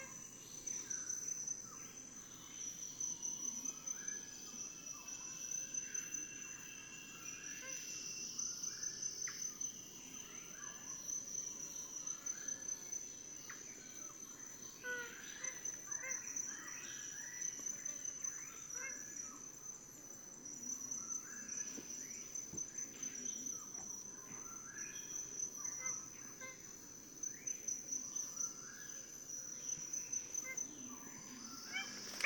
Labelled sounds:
Red Bird-of-paradise (Paradisaea rubra)
- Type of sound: song